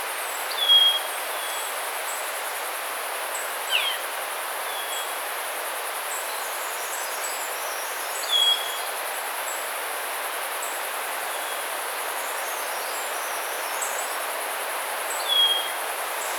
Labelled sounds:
Chestnut-breasted Chlorophonia (Chlorophonia pyrrhophrys)
- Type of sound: call
- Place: Área La Ceja/Toche, Hacienda Las Curces, Colombia
- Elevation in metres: 2600
- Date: 2020-08-08 16:00